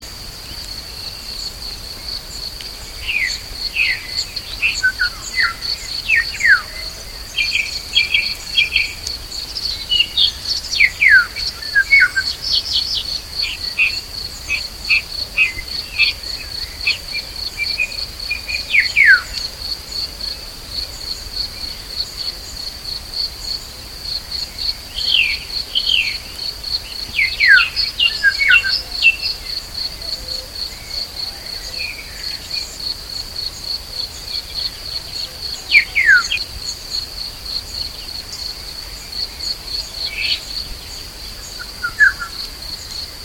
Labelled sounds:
Eurasian Golden Oriole (Oriolus oriolus)
- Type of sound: song
- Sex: male
- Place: Dabravata, Strelcha, Pazardzhik Province, Bulgaria
- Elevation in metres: 480
- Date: 2015-05-06 18:45